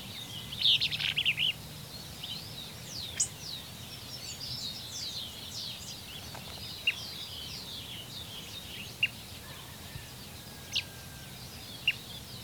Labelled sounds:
Small-billed Elaenia (Elaenia parvirostris)
- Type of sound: dawn song